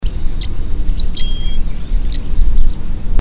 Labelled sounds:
Grassland Sparrow (Ammodramus humeralis)
- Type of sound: song
- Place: Colombia, Valle del Cauca, Municipio de Andalucía, Corregimiento Campo Alegre, Finca Charco de Oro, Humedal La Bolsa
- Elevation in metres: 900
- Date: 2010-03-12 09:00